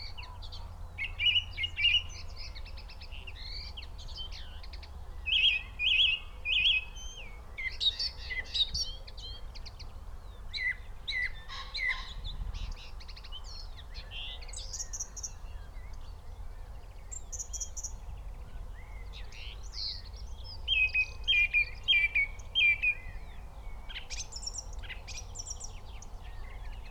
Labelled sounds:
Song Thrush (Turdus philomelos)
- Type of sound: song